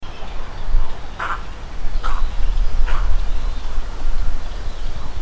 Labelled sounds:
Dimorphic Egret (Egretta dimorpha)
- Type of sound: call
- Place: Lac Tsarasaotra, Madagascar
- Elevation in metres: 1300
- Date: 2021-08-15 07:20